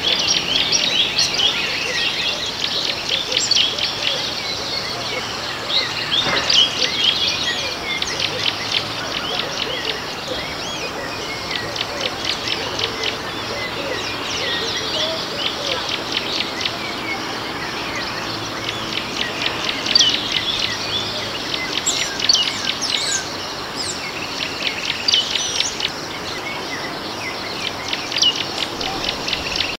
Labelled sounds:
Tawny-flanked Prinia (Prinia subflava)
- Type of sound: song